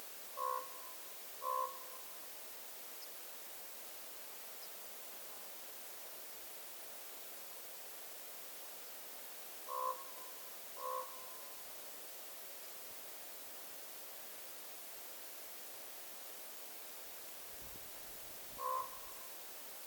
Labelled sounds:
Northern Raven (Corvus corax)
- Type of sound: call
- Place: Todos Santos Cuchumatán, Huehuetenango, Guatemala
- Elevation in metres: 3700
- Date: 2015-01-20 08:00